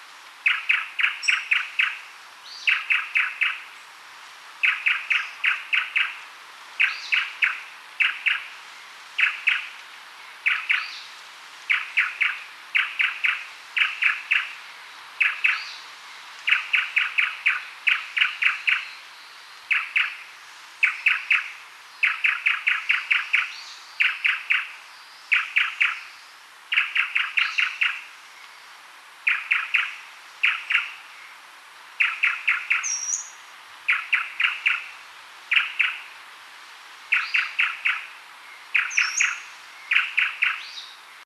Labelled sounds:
Blue-backed Manakin (Chiroxiphia pareola)
- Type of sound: call